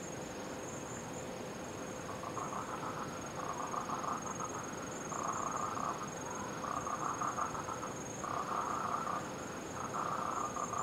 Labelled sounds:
Pepper Treefrog (Trachycephalus typhonius)